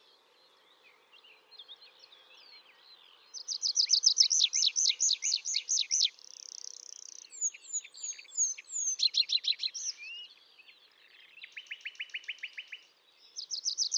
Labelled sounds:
Tree Pipit (Anthus trivialis)
- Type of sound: song